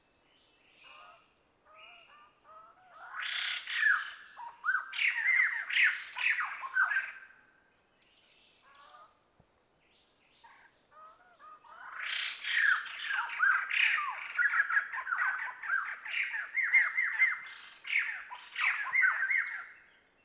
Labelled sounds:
White-crested Laughingthrush (Garrulax leucolophus)
- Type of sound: call, song
- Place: Mae Hia woodland, Chiang Mai, Thailand
- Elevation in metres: 360
- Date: 2018-06-22 12:10